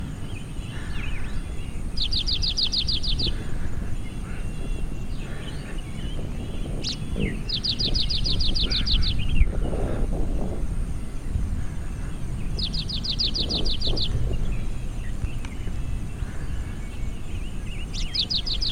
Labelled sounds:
Richard's Pipit (Anthus richardi)
- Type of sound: call, song
- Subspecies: sinensis
- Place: Leadmine Pass, Tai Po, Hong Kong, China
- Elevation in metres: 650
- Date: 2017-05-02 10:00
- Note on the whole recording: Song flight